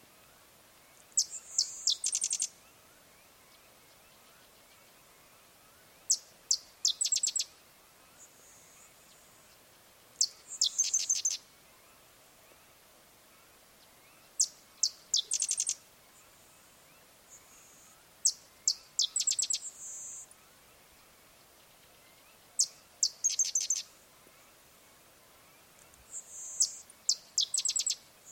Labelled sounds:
Sedge Wren (Cistothorus stellaris)
- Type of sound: song